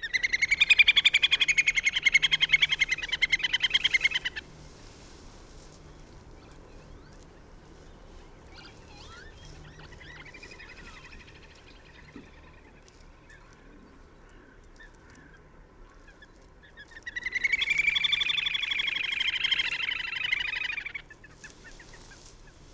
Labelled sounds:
Little Grebe (Tachybaptus ruficollis)
- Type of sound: song